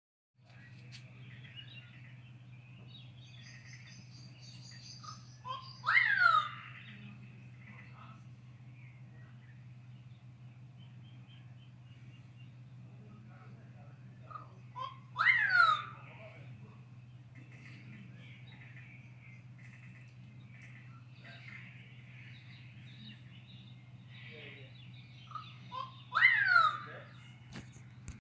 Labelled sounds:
Pied Currawong (Strepera graculina)
- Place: Euroa, Strathbogie Shire, Victoria, Australia
- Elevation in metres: 180
- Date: 2020-11-21 20:00
- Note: This bird sounds familiar but I have not been able to figure it out. We think it is a bird similar to a wattle bird however it was recorded on dusk so no clear view of the bird, and in fact I am wondering if it is a wattle bird. Hope someone can help out here